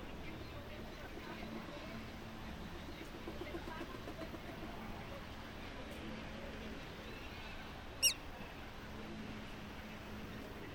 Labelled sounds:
Black-bellied Whistling Duck (Dendrocygna autumnalis)
- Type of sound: call